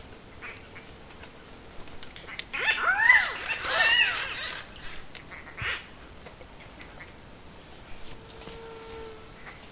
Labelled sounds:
Guianan Cock-of-the-rock (Rupicola rupicola)
- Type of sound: call
- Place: Mari Mari, Presidente Figueiredo, Amazonas, Brazil
- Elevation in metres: 160
- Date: 2017-09-06 15:15